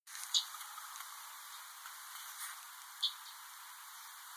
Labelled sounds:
Common Yellowthroat (Geothlypis trichas)
- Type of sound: call
- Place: Yuma East Wetlands, Yuma, Arizona, United States
- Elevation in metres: 40
- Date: 2020-04-06 10:00